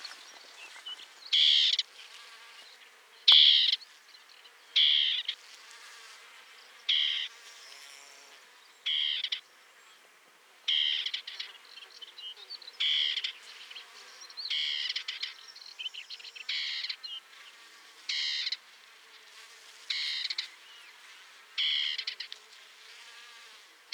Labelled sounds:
Dartford Warbler (Curruca undata)